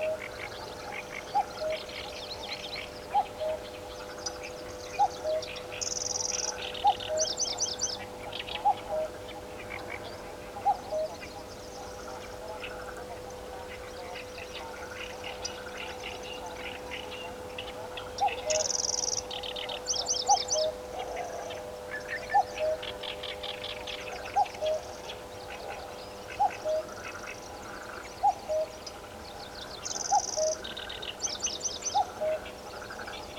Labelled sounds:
Pallas's Grasshopper Warbler (Helopsaltes certhiola)
- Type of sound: song